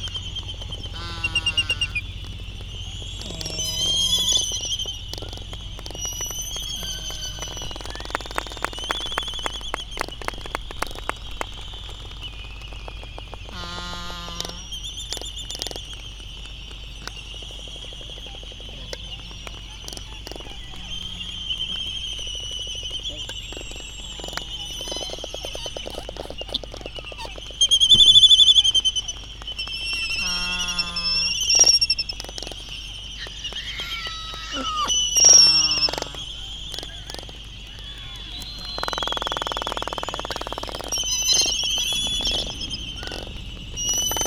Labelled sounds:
Laysan Albatross (Phoebastria immutabilis)